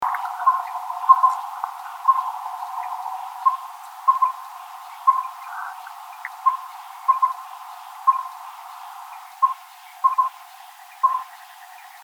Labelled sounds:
Collared Owlet (Taenioptynx brodiei)
- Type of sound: call
- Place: Sanming Shi, Fujian Sheng, China
- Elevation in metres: 1000
- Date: 2021-04-04 16:09